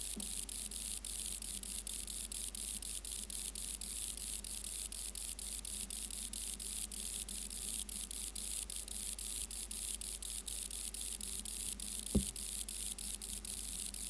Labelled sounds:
Chorthippus karelini
- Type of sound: courtship song